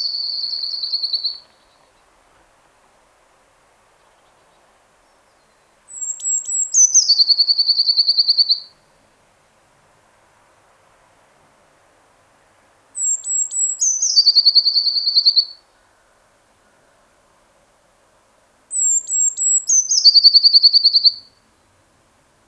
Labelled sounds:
Eurasian Blue Tit (Cyanistes caeruleus)
- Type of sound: song